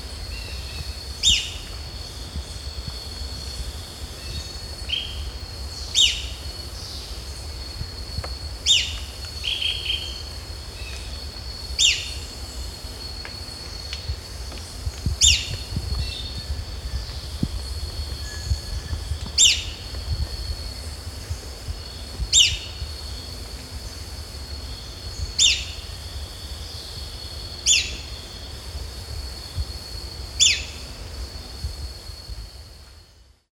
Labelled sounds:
Yellow-throated Spadebill (Platyrinchus flavigularis)
- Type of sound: call